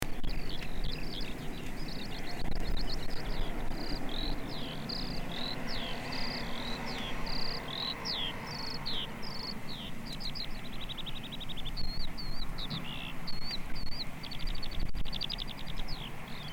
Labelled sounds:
Eurasian Skylark (Alauda arvensis)
- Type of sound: Recorded on a Marantz PMD661 recorder using a Sennheiser ME66 microphone. playback-used:no